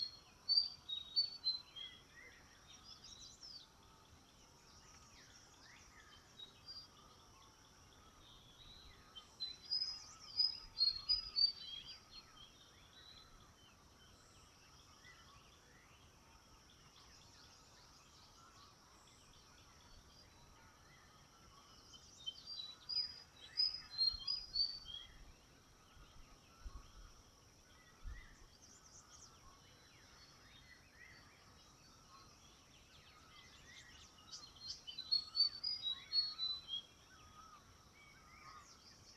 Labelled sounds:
White-throated Fantail (Rhipidura albicollis)